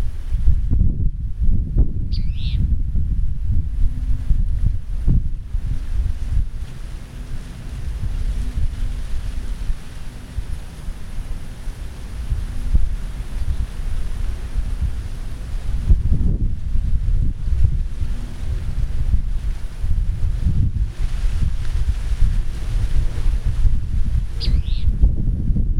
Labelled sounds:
Lesser Elaenia (Elaenia chiriquensis)
- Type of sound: song